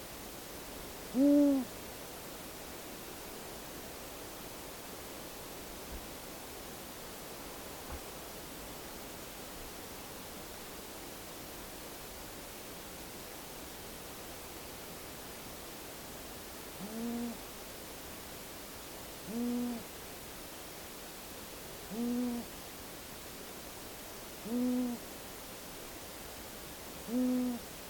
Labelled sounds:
Long-eared Owl (Asio otus)